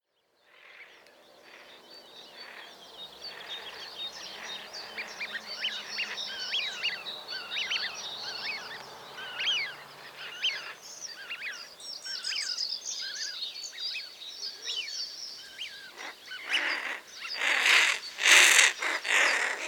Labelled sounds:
Eurasian Wigeon (Mareca penelope)
- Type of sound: flight call, song
- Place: Hammervatnet, Levanger, Nord-Trøndelag, Norway
- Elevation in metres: 30
- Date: 2015-05-14 10:00
- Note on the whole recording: Flock of 6 birds flying in a kind of "displaying" way over the lake